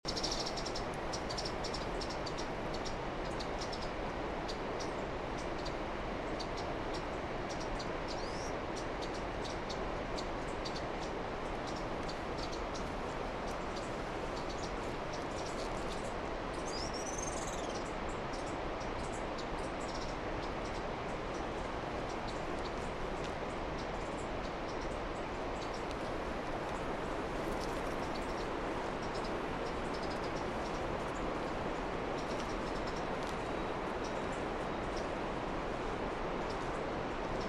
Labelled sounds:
Citrine Warbler (Myiothlypis luteoviridis)
- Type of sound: call
- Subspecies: striaticeps
- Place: Puente Carrizales area, Satipo Road, Junin, Peru
- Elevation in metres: 3400
- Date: 2016-08-02 15:30